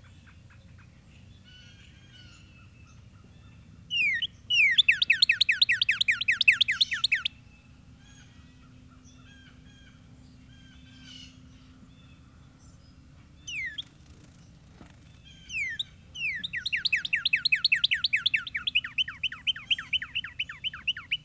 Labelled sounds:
Northern Cardinal (Cardinalis cardinalis)
- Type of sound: song